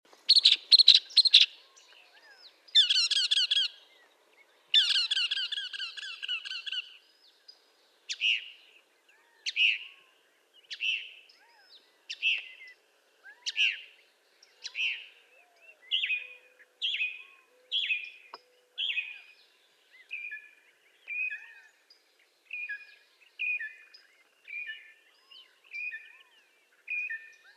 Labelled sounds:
Northern Mockingbird (Mimus polyglottos)
- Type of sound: song
- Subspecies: polyglottos
- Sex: male
- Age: adult
- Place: Carlisle Canyon, Grant County, New Mexico, United States
- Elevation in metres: 1400
- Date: 2019-06-01 06:25
- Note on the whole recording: individual no 4 of 4 recorded on this morning (labeled nos 1, 3, 4; did not save no 2); from an exposed perch 3-4 m up on shrubs; many short jump songs and one flight song toward the end but not much song in flight; imitations including Ash-throated Flycatcher, Cassin's Kingbird, Hooded Oriole song?, Brown-crested Flycatcher whips after 3:10?, Cactus Wren after 3:32; ? after 4:21 (Say's Phoebe? complex song); interval shortened at 5:14 and 5:49; Thick-billed Kingbird?; ? White-breasted Nuthatch after 6:15; W Scrub-Jay incl 10:16; ? Canyon Towhee after 6:42; Loggerhead Shrike ? 7:51; Curve-billed Thrasher 8:22, like eastern celsum; Cassin's Kingbird 8:55; ? Lesser Nighthawk 9:54